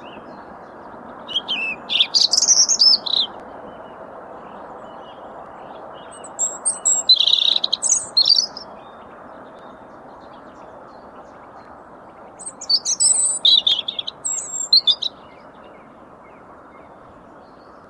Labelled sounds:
European Robin (Erithacus rubecula)
- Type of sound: song